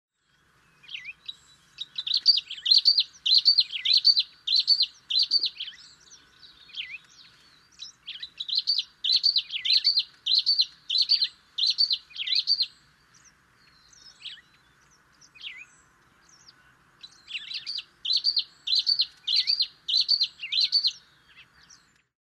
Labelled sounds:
Long-billed Crombec (Sylvietta rufescens)
- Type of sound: song
- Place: Polokwane Game Reserve, Polokwane, Limpopo, South Africa
- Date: 2013-02-04 08:00